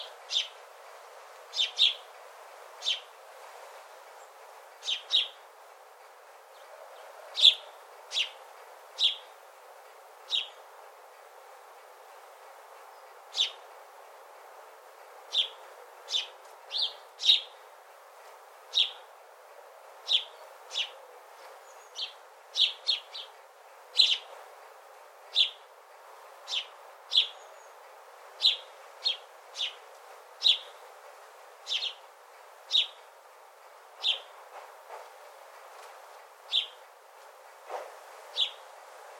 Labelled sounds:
House Sparrow (Passer domesticus)
- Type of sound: call
- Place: Maarssen, Maarssen, Utrecht, Netherlands
- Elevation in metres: 0
- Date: 2018-08-11 14:00